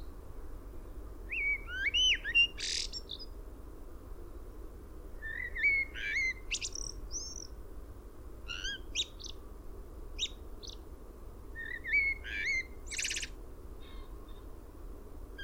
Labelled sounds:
Common Blackbird (Turdus merula)